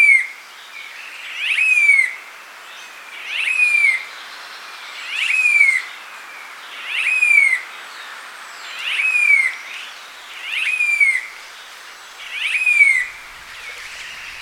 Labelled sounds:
Chestnut-sided Shrike-Vireo (Vireolanius melitophrys)